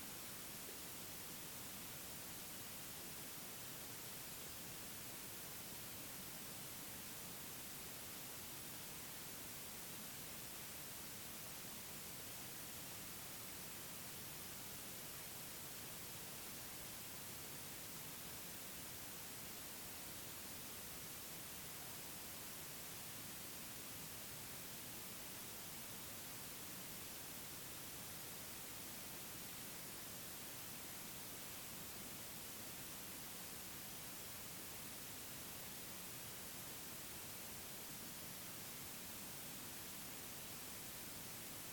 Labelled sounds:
Eurasian Eagle-Owl (Bubo bubo)
- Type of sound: song